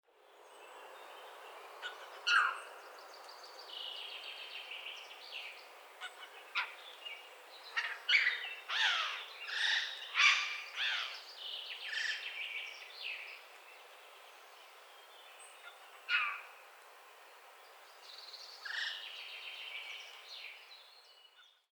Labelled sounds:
Eurasian Jay (Garrulus glandarius)
- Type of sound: flight call
- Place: Gmina Iłowo-Osada (near Iłowo-Osada), Działdowo County, Warmian-Masurian Voivodeship, Poland
- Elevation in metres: 150
- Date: 2014-05-25 09:00